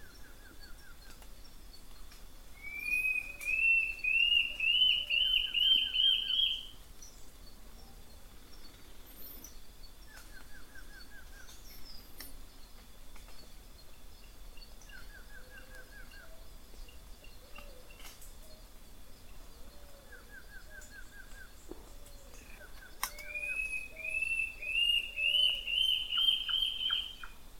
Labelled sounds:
Tufted Antshrike (Mackenziaena severa)
- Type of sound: song